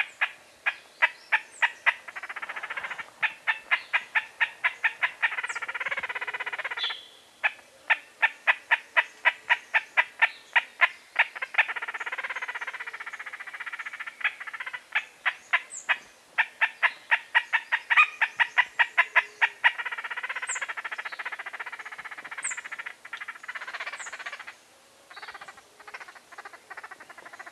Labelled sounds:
Henna-capped Foliage-gleaner (Clibanornis rectirostris)